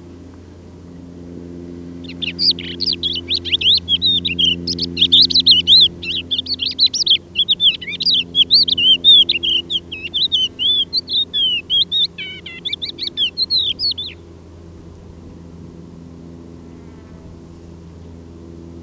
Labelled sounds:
Thekla's Lark (Galerida theklae)